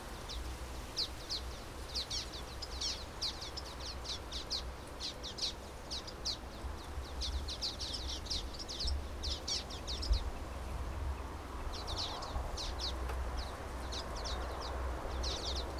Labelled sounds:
Common Waxbill (Estrilda astrild)
- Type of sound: call
- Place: Caldas (near Catoira), Pontevedra, Galicia, Spain
- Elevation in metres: 0
- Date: 2021-09-01 15:00